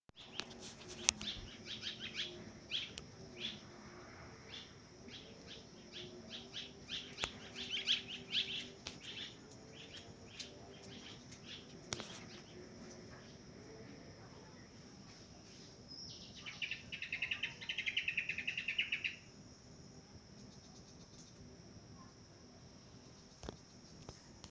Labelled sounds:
Red-rumped Swallow (Cecropis daurica)
- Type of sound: flight call
- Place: Bardez (near Penha de França), North Goa, Goa, India
- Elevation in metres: 40
- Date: 2018-11-15 18:10
- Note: 4 individuals seen